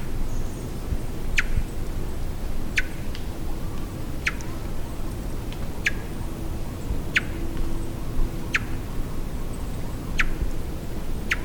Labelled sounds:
Varied Thrush (Ixoreus naevius)
- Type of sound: call